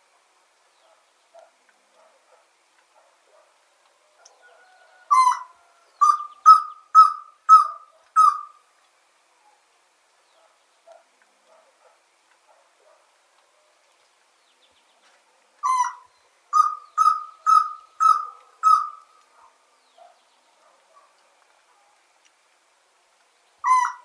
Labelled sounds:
Pale-billed Antpitta (Grallaria carrikeri)
- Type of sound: song